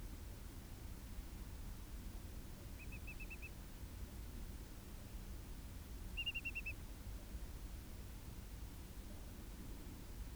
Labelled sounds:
Eurasian Whimbrel (Numenius phaeopus)
- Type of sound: nocturnal flight call
- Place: Elorrio, Bizkaia., Spain
- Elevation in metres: 240
- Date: 2023-07-31 00:22